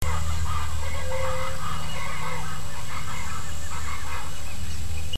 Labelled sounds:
Chestnut-winged Chachalaca (Ortalis garrula)
- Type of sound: dawn song
- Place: La Tapia, San Bernado, Pelaya, Cesar, 08°42’N 73°47’W, Colombia
- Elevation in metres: 80